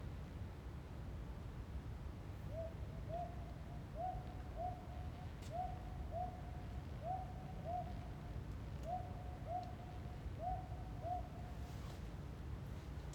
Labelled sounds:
Northern Boobook (Ninox japonica)
- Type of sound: song
- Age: adult
- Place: University of Chinese Academy of Science, Yanqi Lake Campus, Beijing, China
- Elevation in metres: 90
- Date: 2022-05-20 23:49